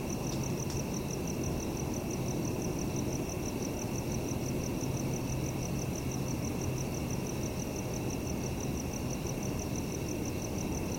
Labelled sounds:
Great Horned Owl (Bubo virginianus)
- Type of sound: begging call